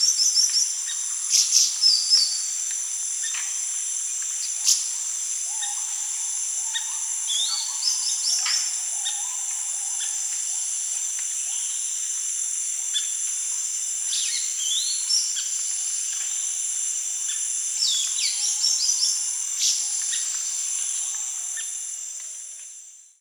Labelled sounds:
Streaked Bulbul (Ixos malaccensis)
- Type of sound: call, song
- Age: adult
- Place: Panti Bird Sanctuary, Johor, Malaysia
- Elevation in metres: 10
- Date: 2018-09-30 09:00